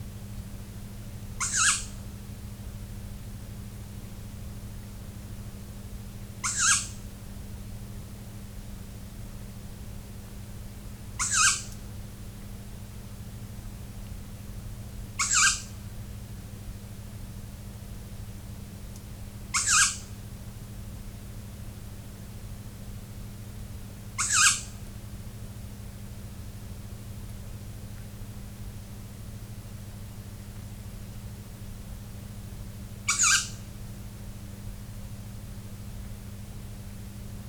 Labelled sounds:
Tawny Owl (Strix aluco)
- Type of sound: begging call